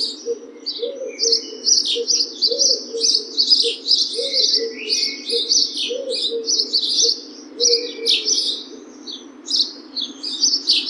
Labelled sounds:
House Sparrow (Passer domesticus)